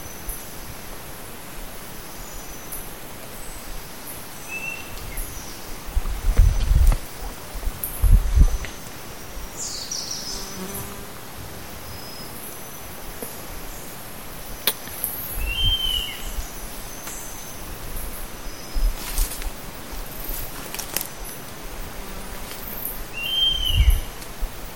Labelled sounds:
Scaled Fruiteater (Ampelioides tschudii)
- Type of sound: call